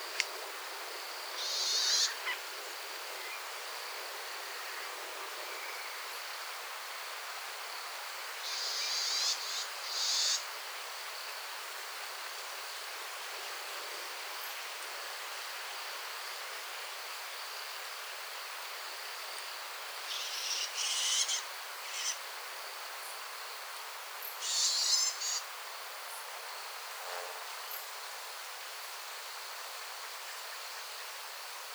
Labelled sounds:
Red-backed Shrike (Lanius collurio)
- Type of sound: call